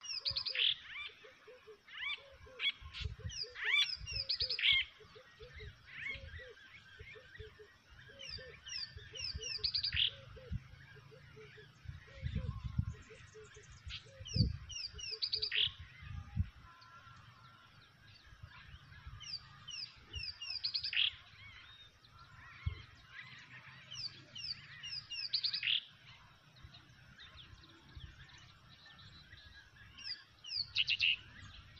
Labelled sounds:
Rattling Cisticola (Cisticola chiniana)
- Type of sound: song
- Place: Mandegee farm, oloitoktok, Kenya
- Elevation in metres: 1500
- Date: 2020-12-14 15:46